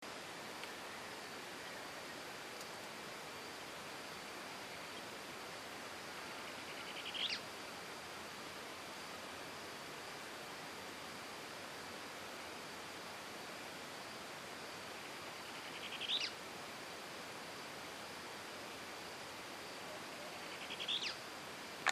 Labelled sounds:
Mouse-colored Tyrannulet (Phaeomyias murina)
- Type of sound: song
- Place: Porto Estrela, Mato Grosso, Brazil
- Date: 2017-08-08 07:30